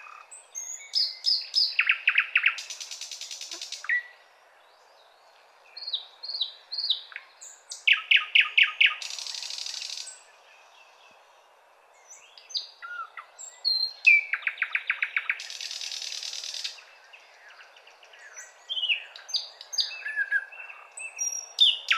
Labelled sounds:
Thrush Nightingale (Luscinia luscinia)
- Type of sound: song